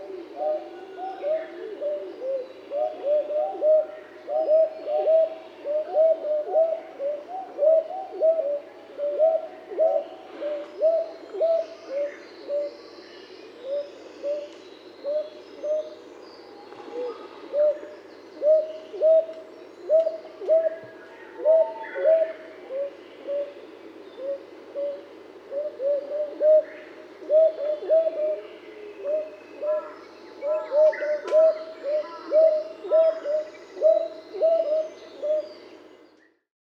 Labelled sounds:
Northern Boobook (Ninox japonica)
- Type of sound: song